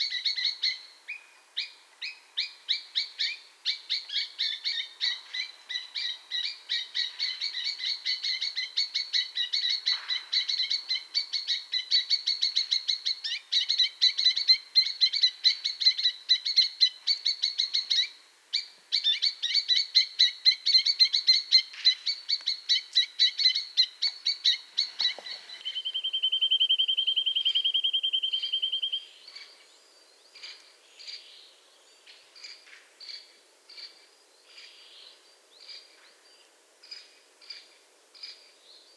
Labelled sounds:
Corsican Nuthatch (Sitta whiteheadi)